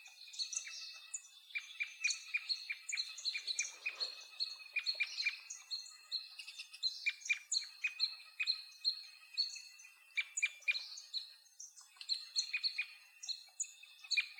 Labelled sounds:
Red Crossbill (Loxia curvirostra)